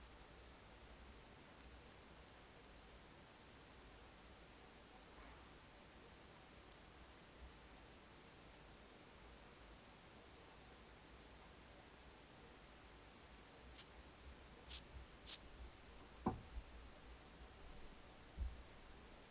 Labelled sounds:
Corsican Grasshopper (Chorthippus corsicus)
- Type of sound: calling song
- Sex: male
- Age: adult
- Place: Corsica, Col de Vergio, 28VII2006, France
- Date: 2006-08-27 08:08
- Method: studio recording
- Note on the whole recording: male A, with female